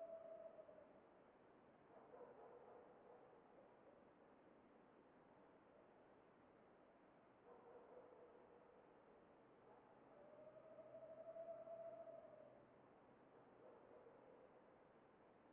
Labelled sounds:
Tawny Owl (Strix aluco)